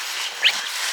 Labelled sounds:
Spotted Crake (Porzana porzana)
- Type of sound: alarm call, call
- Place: Rogliano, Haute-Corse, Corse, France
- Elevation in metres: 0
- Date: 2019-04-06 07:00